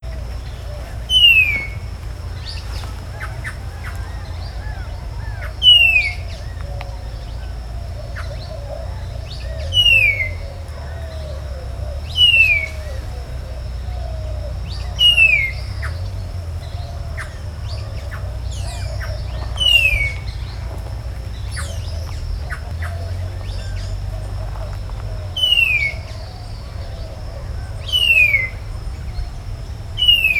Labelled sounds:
Rufous-backed Thrush (Turdus rufopalliatus)
- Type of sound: alarm call, call
- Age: adult
- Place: El Pedregal Nature Lodge, Álamos, Sonora, Mexico
- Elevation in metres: 420
- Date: 2022-08-09 17:00
- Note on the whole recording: Adult with fledglings nearby